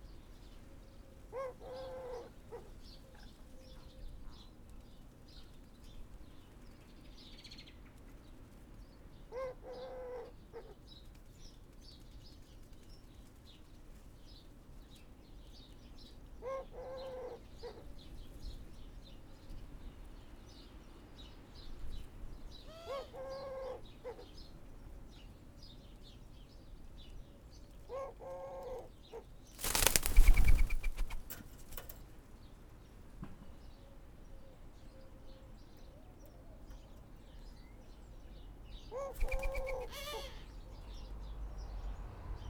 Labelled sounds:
Eurasian Collared Dove (Streptopelia decaocto)